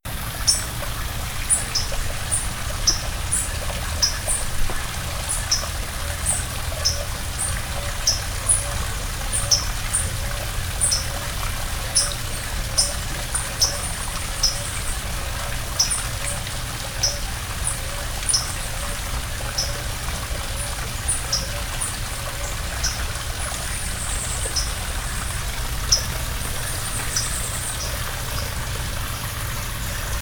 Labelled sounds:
Northern Waterthrush (Parkesia noveboracensis)
- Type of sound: song
- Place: El Valle de Antón, Coclé Province, Panama
- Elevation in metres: 600
- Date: 2017-09-26 05:46
- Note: Waterthrush was foraging alongside of a very small (0.5-m wide) creek